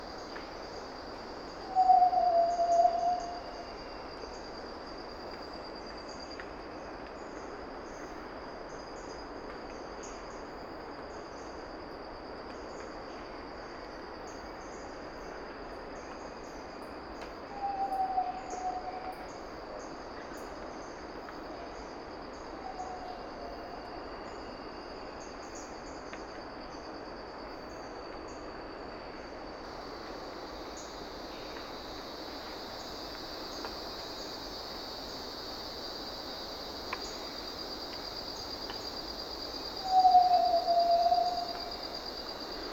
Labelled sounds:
Yellow-legged Tinamou (Crypturellus noctivagus)
- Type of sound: song
- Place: São Francisco do Sul, Santa Catarina, Brazil
- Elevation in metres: 20
- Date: 2020-01-17 07:13